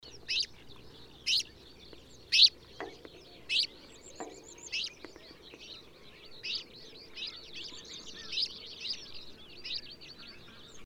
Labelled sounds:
Richard's Pipit (Anthus richardi)
- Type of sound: call
- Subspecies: dauricus
- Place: Terkhiin Tsagaan Nuur, Mongolia
- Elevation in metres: 2100
- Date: 2013-06-09 07:59